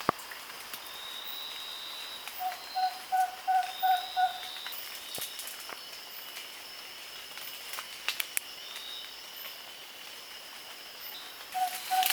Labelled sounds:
Rainforest Scops Owl (Otus rutilus)
- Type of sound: call
- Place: Toamasina Province; Andasibe-Mantadia National Park, Mantadia, Madagascar
- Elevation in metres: 950
- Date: 2018-05-11 19:00
- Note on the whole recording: Poor views of single individual calling on rainy early evening, about 15 meters distant in woods